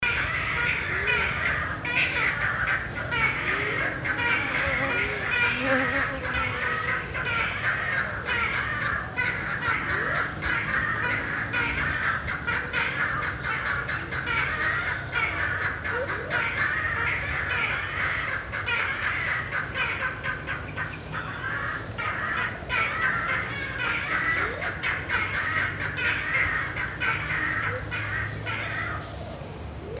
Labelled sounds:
Isabelline Bush-hen (Amaurornis isabellina)
- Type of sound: song
- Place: Toraut, Sulawesi, Indonesia
- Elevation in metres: 240
- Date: 2014-10-05 17:27